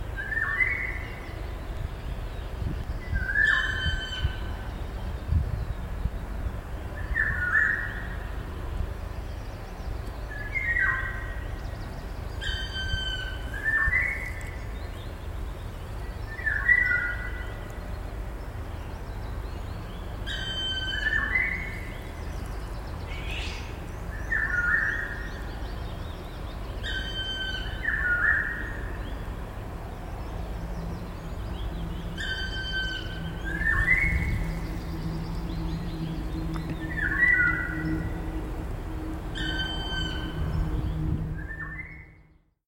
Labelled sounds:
Eurasian Golden Oriole (Oriolus oriolus)
- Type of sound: song